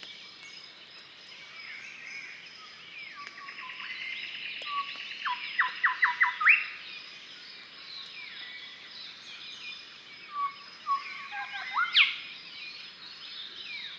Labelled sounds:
Rufous Shrikethrush (Colluricincla rufogaster)
- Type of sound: song